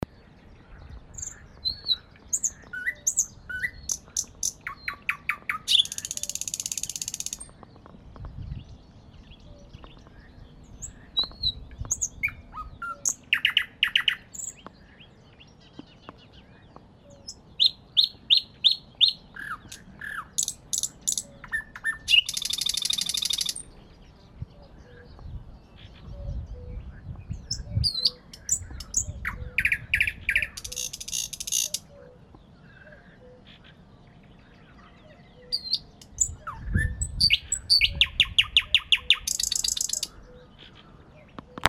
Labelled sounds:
Thrush Nightingale (Luscinia luscinia)
- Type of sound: song
- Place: Mykolaivs'kyi district, Lviv Oblast, Ukraine
- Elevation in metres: 240
- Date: 2019-05-24 10:30